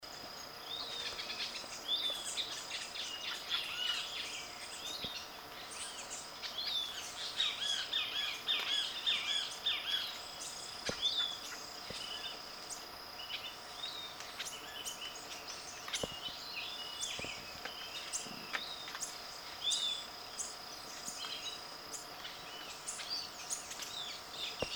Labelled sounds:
Scarlet-rumped Tanager (Ramphocelus passerinii)
- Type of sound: call, song
- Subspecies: passerinii
- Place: Cockscomb Basin Jaguar Preserve, Dangriga Prov., Belize
- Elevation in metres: 70
- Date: 1994-03-13
- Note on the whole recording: Natural vocalizations at dawn